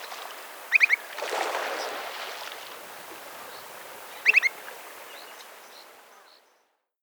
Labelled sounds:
Upland Sandpiper (Bartramia longicauda)
- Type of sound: flight call
- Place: Reserva Natural Palmarí, Rio Javarí, AM, Brazil
- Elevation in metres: 80
- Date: 2018-09-17 16:30